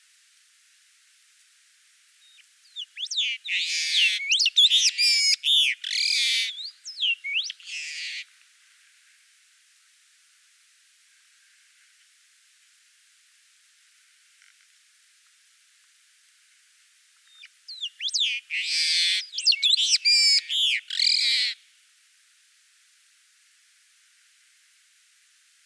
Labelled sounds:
Long-tailed Meadowlark (Leistes loyca)
- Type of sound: song
- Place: Los Gigantes, Cruz del Eje, Córdoba, Argentina
- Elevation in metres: 1700
- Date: 2023-07-26 10:00